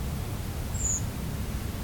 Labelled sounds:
Redwing (Turdus iliacus)
- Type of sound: Nocturnal flight call, flight call
- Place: Châlons-en-Champagne, Marne, Grand Est, France
- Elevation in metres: 90
- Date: 2018-10-09 00:00